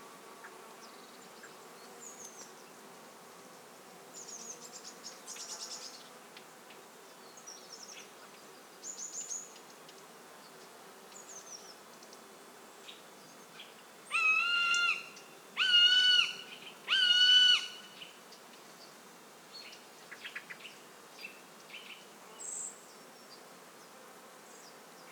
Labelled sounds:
Common Buzzard (Buteo buteo)
- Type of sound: begging call